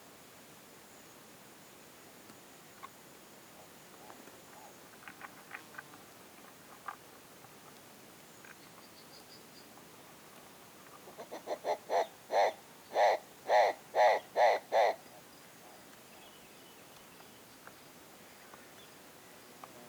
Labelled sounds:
Hartlaub's Turaco (Tauraco hartlaubi)
- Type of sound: call